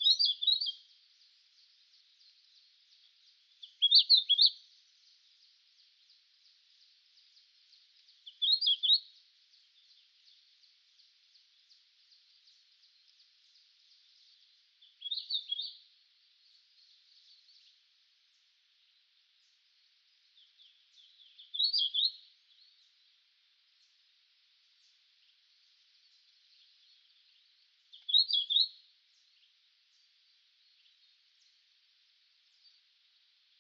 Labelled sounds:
Bianchi's Warbler (Phylloscopus valentini)
- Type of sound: song